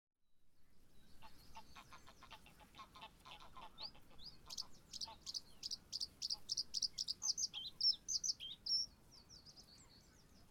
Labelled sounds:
Bluethroat (Luscinia svecica)
- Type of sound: song
- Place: It Swin Naturreservat, Súdwest Fryslân, Netherlands
- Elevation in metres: 0
- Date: 2023-03-24 09:05